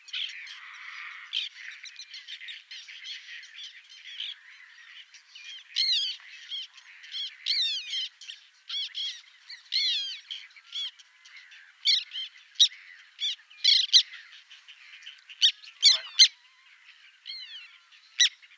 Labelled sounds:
White-winged Tern (Chlidonias leucopterus)
- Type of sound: flight call
- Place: Saint-Joachim, Loire-Atlantique, Pays de la Loire, France
- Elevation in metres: 0
- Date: 2019-06-09 00:00